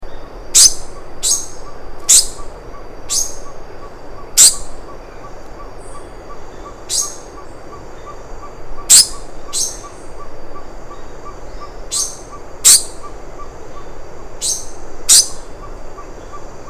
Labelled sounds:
Black-cheeked Gnateater (Conopophaga melanops)
- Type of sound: call
- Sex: female
- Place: Green Trail, Reserva Ecológica de Guapiaçu, RJ, Brazil
- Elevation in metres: 170
- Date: 2014-08-30 13:35
- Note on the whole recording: Very close range calls of agitated bird (because of pygmy owl)